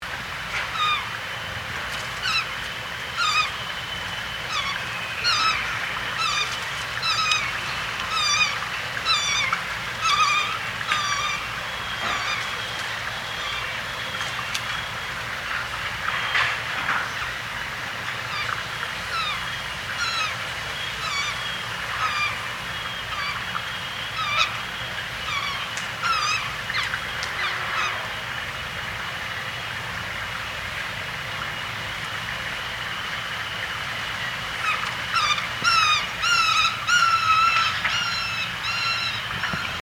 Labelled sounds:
Guira Cuckoo (Guira guira)
- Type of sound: call
- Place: Floresta Amazonica Hotel, Alta Floresta, MT, Brazil
- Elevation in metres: 280
- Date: 2018-10-26 08:30
- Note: Multiple birds about 30ft away near presumed nest in a palm tree